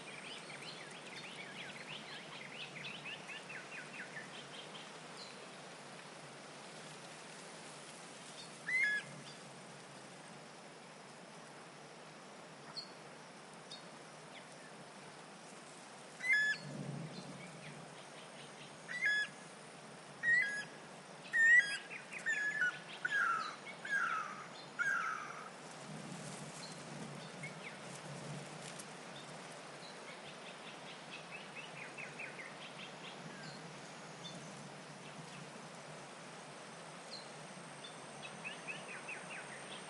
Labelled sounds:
Guira Cuckoo (Guira guira)
- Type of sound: song